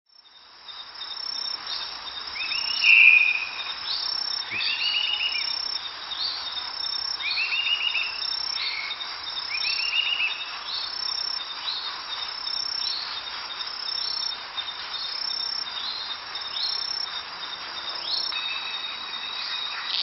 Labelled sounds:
Brown Tinamou (Crypturellus obsoletus)
- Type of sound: song
- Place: Parque Nacional Iguazu, Misiones, Argentina
- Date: 1998-08-08